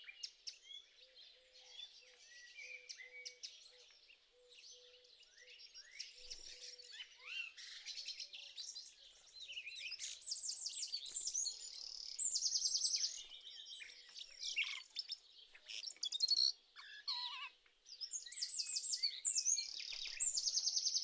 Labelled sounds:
Common Blackbird (Turdus merula)